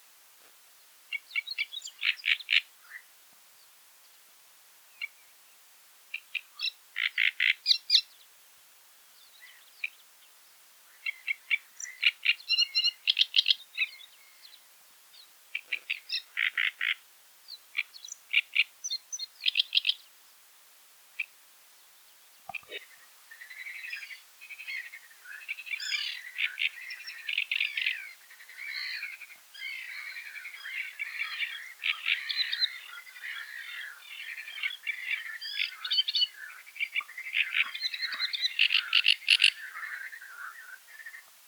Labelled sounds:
Great Reed Warbler (Acrocephalus arundinaceus)
- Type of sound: song
- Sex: male
- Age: adult
- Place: Gmina Podegrodzie (near Podrzecze), nowosądecki, Małopolskie, Poland
- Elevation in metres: 300
- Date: 2020-06-14 11:00